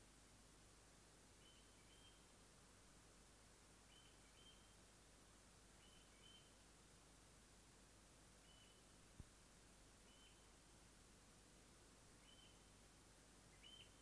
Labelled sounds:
Eurasian Oystercatcher (Haematopus ostralegus)
- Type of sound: flight call, nocturnal flight call
- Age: adult
- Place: Kinloch, Isle of Rum, Scotland, United Kingdom
- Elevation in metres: 10
- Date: 2021-04-14 21:59